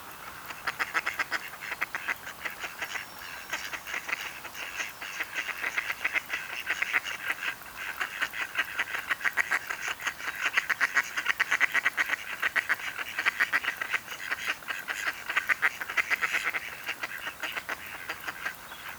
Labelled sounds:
Mallard (Anas platyrhynchos)
- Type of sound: call
- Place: Gif-sur-Yvette, Essonne, Île-de-France, France
- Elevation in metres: 70
- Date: 2021-01-11 18:00